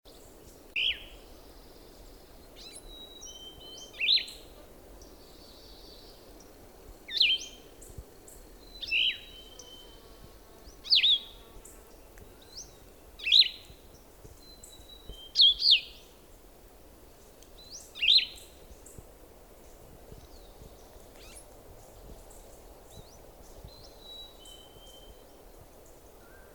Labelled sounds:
Cassin's Vireo (Vireo cassinii)
- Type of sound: song
- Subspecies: cassinii
- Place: La Corona Arriba, Sierra San Pedro Martir, Baja California, Mexico
- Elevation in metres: 2400
- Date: 2006-05-09